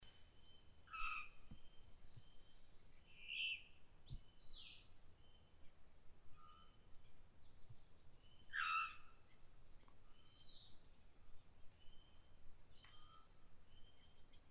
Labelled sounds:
Three-wattled Bellbird (Procnias tricarunculatus)
- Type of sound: call, song
- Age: juvenile
- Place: Camino a Reserva Biológica Alberto Manuel Brenes, San Ramón, Provincia de Alajuela, Costa Rica
- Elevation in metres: 750
- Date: 2023-08-16 12:00